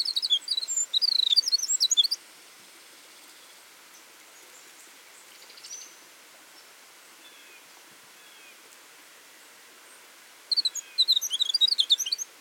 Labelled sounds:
Winter Wren (Troglodytes hiemalis)
- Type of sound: song